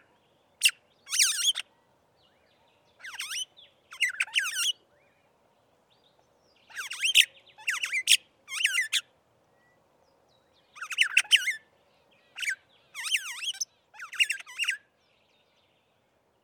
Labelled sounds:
Cape Starling (Lamprotornis nitens)
- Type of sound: song